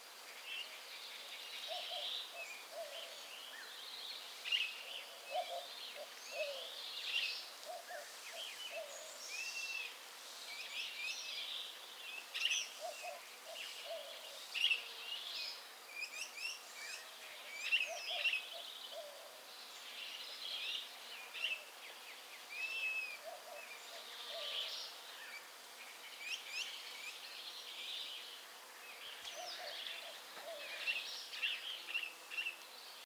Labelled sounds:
Dusky-capped Flycatcher (Myiarchus tuberculifer)
- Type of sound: call